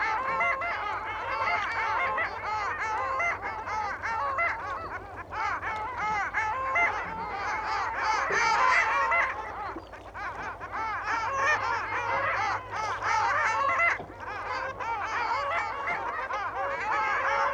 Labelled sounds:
Long-tailed Duck (Clangula hyemalis)
- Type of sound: song